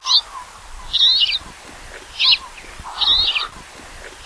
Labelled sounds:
Twite (Linaria flavirostris)
- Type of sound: call
- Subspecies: flavirostris
- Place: Vardö, Varanger peninsula, Norway
- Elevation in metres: 10
- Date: 2005-07-18 07:00